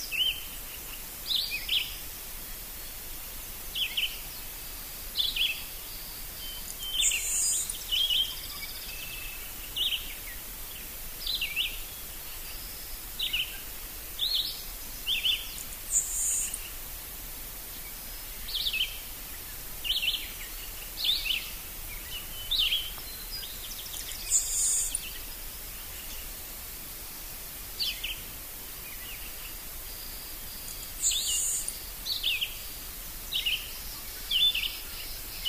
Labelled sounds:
Red-eyed Vireo (Vireo olivaceus)
- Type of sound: song